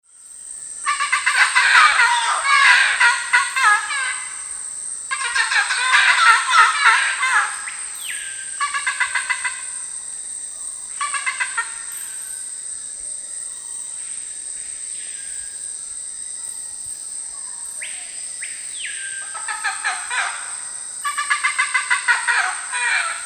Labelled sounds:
Red-throated Caracara (Ibycter americanus)
- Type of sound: call
- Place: Maripasoula, Grand Inini, French Guiana
- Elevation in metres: 90
- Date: 2011-09-28